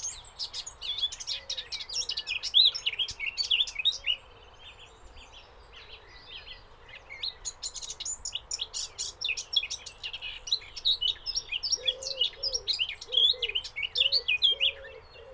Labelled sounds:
Eurasian Blackcap (Sylvia atricapilla)
- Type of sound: song